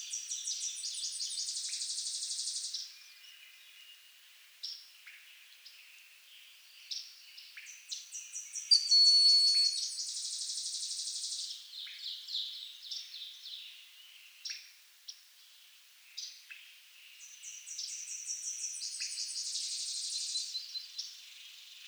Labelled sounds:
Ovenbird (Seiurus aurocapilla)
- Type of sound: song